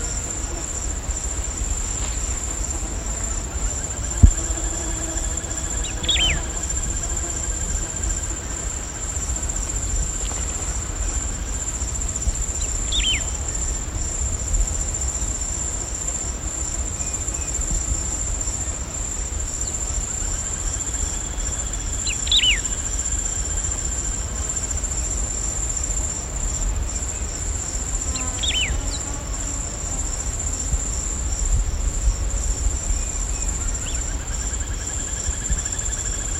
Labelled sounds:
Wedge-tailed Grass Finch (Emberizoides herbicola)
- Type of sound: song